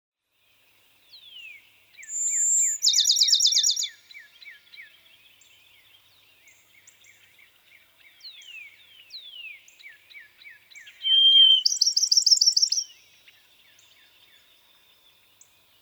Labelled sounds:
Bachman's Sparrow (Peucaea aestivalis)
- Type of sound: song
- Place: Tosohatchee Wildlife Management Area, Orange County, Florida, United States
- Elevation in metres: 10
- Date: 2014-02-19 08:32
- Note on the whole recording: on fallen branch under forest. scattered pines with Saw Palmettos and tall grass